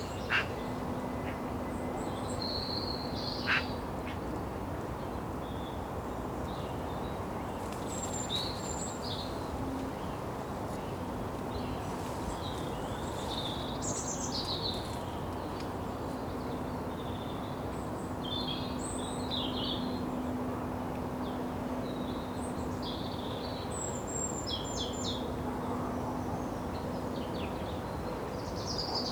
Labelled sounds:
Eurasian Magpie (Pica pica)
- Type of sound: call